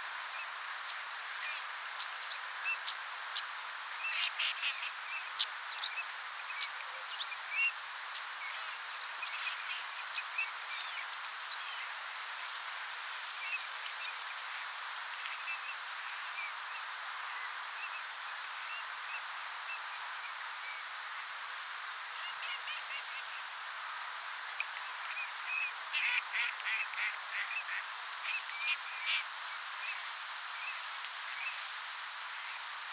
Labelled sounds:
Eurasian Teal (Anas crecca)
- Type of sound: call